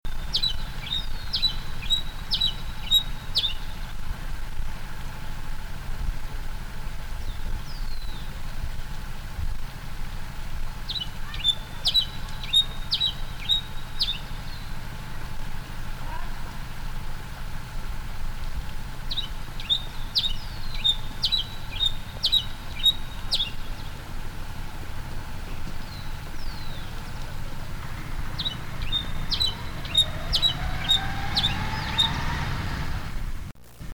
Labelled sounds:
Peruvian Sierra Finch (Phrygilus punensis)
- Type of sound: song
- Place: Huamachuco, La Libertad, Peru
- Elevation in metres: 2500
- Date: 2005-02-26 5:00